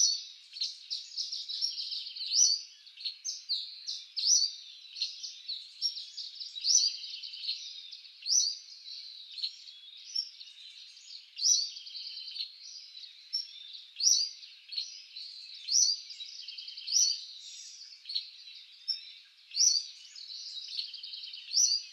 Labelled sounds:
Cordilleran Flycatcher (Empidonax occidentalis)
- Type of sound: dawn song